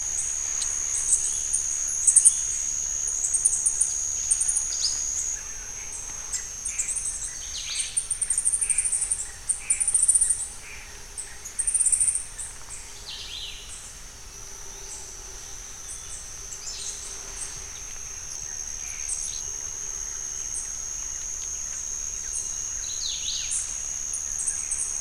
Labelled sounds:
Turquoise Tanager (Tangara mexicana)
- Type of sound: call, song
- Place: Rio Grande area, Bolivar, Venezuela
- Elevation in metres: 100
- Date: 2003-08-06 07:00
- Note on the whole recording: ID certainty 100%. (Archiv. tape 176 side B track 17 seq. A)